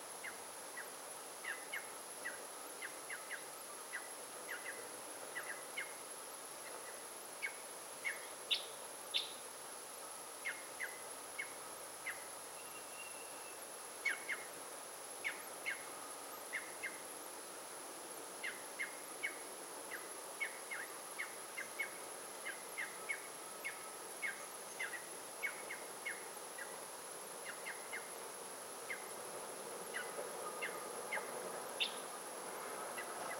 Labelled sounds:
Red Crossbill (Loxia curvirostra)